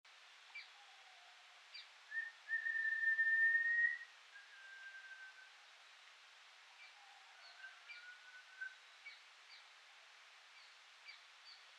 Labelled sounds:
Western Striolated Puffbird (Nystalus obamai)
- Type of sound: call
- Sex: female, male
- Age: adult
- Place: Chalalán Lodge, Parque Nacional Madidi, La Paz, Bolivia
- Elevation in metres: 360
- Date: 2023-11-01 07:04
- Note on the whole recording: in response to playback; interval shortened at 1:45, louder, closer; shortened at 1:57